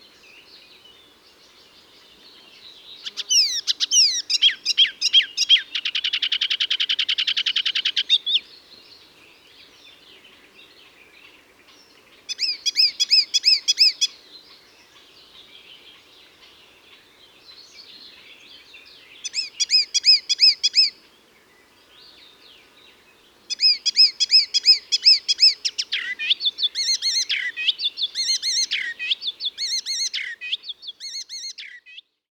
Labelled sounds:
Icterine Warbler (Hippolais icterina)
- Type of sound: song